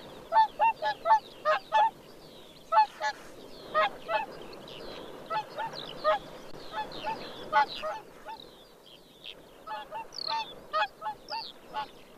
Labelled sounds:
Whooper Swan (Cygnus cygnus)
- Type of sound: call